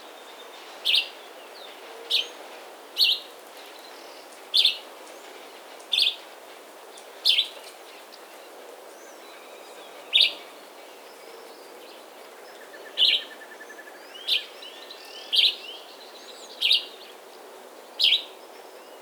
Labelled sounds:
Yellow-green Vireo (Vireo flavoviridis)
- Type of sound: song
- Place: Juan Hombron, Cocle Province, Panama
- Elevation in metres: 600
- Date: 2019-02-22 08:00